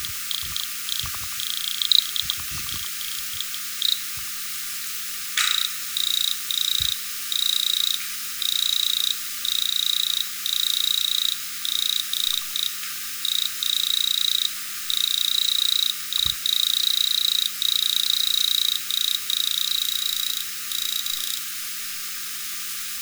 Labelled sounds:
Wood Cricket (Nemobius sylvestris)
- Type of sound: calling song
- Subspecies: sylvestris
- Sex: male
- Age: adult
- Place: Bayern, Erlangen, Atzelsberg, Germany
- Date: 1980-09-25
- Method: studio recording
- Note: Filename: nesy8005.wav; tape no.: U21/80g